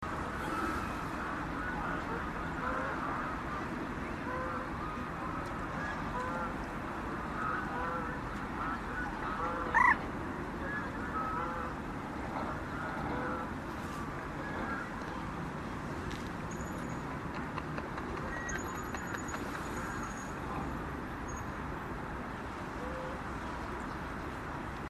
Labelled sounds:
Common Moorhen (Gallinula chloropus)
- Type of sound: call
- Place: Neckarwiese, Heidelberg, Baden-Württemberg, Germany
- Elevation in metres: 110
- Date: 2019-02-21 5:15